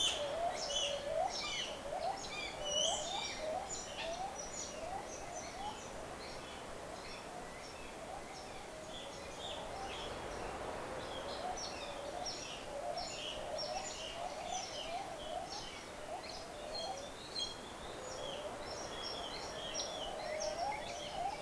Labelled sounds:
Grey-faced Petrel (Pterodroma gouldi)
- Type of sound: flight call